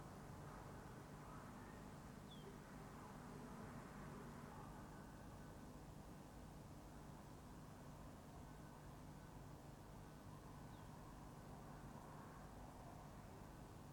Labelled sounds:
Lapland Longspur (Calcarius lapponicus)
- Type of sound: nocturnal flight call
- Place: Jarrow, County Durham, Great Britain, United Kingdom
- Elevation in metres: 30
- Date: 2021-09-18 05:06